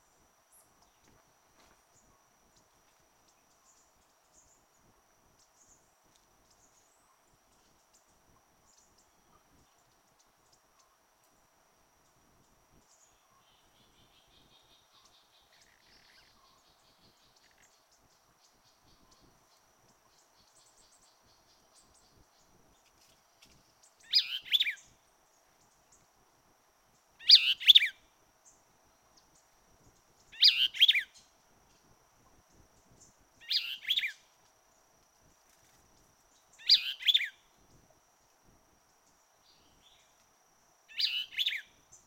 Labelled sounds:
Slaty Vireo (Vireo brevipennis)
- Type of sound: song